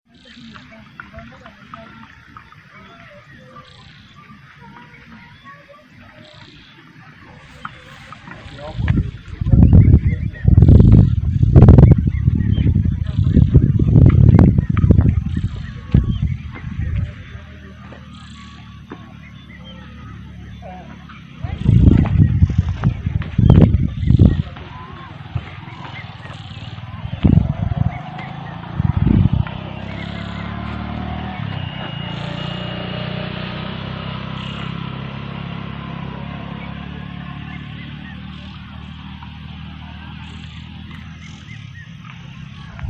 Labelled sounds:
Pale Flycatcher (Melaenornis pallidus)
- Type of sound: call
- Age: adult
- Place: Mandegee farm, oloitoktok, Kenya
- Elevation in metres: 1500
- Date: 2020-12-06 18:46
- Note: bird seen on the ground,sound amplified